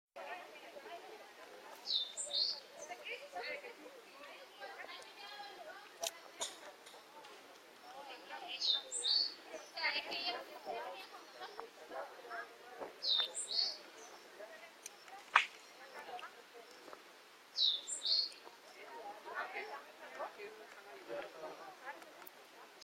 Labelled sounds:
Orange-billed Nightingale-Thrush (Catharus aurantiirostris)
- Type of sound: song
- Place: La Palma, Chalatenango., El Salvador
- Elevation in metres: 1300
- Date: 2011-08-05 14:00